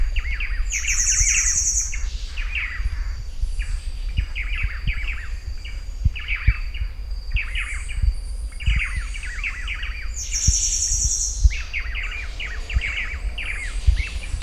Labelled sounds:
Blue Manakin (Chiroxiphia caudata)
- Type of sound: song
- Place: Antônio Dias, Minas Gerais, Brazil
- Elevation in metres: 400
- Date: 2016-07-30 10:00